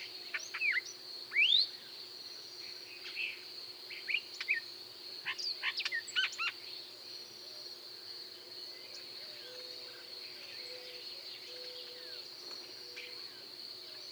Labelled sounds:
Hooded Oriole (Icterus cucullatus)
- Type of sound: dawn song